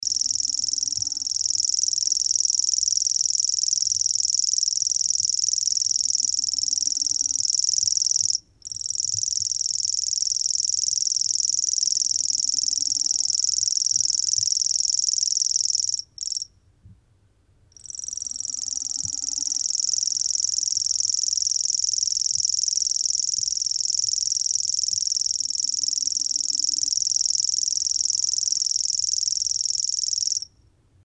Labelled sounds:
Common Grasshopper Warbler (Locustella naevia)
- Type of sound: song
- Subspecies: naevia
- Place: Vaage, Sandsöy, Möre og Romsdal, Norway
- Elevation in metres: 20
- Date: 2011-05-02 23:40